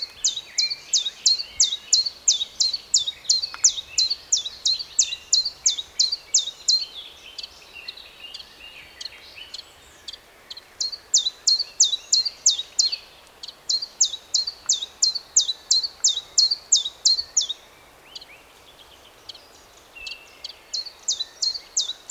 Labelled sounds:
Common Chiffchaff (Phylloscopus collybita)
- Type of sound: song